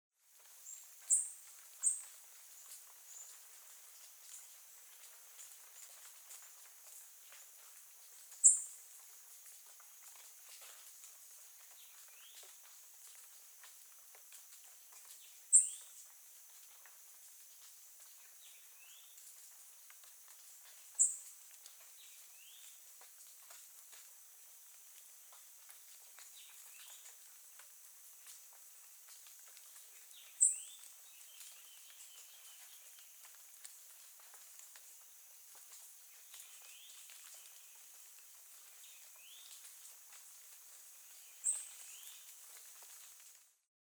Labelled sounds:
Black-and-white Warbler (Mniotilta varia)
- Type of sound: flight call
- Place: Oak Hammock Trail, Merritt Island NWR, Brevard County, Florida, United States
- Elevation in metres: 0
- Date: 2013-09-28 07:46
- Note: all the same call but only last call was in flight, first calls while feeding